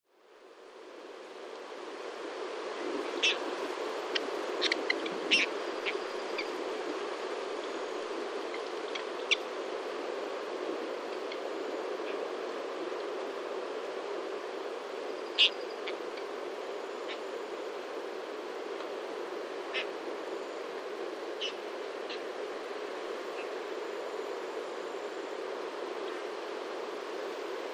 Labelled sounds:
White-tailed Tropicbird (Phaethon lepturus)
- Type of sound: call
- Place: Mount Maungapu, Aitutaki, Cook Islands, New Zealand
- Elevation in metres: 124
- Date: 2012-07-25 12:27
- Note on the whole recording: Same birds as XC 110887. Group of 5 to 6 birds soaring about 80m high over breeding colony interacting. Recording equipment: Telinga Pro 7 Stereo Dat Mic, Sound Devices 702